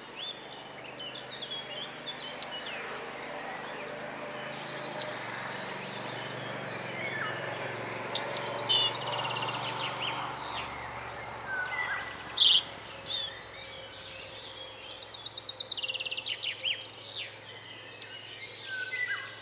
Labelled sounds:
Collared Flycatcher (Ficedula albicollis)
- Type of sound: song